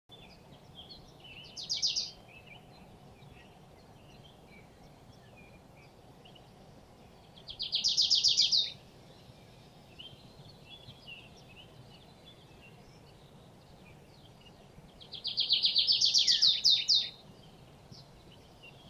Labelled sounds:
Tree Pipit (Anthus trivialis)
- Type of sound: song
- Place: Brandenburg (near Heidesee), Brandenburg, Germany
- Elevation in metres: 40
- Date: 2017-07-06 05:02